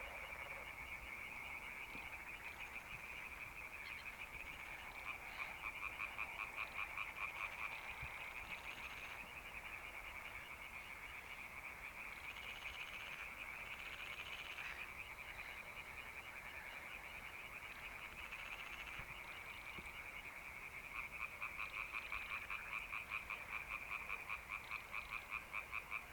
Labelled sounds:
Baillon's Crake (Zapornia pusilla)
- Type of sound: song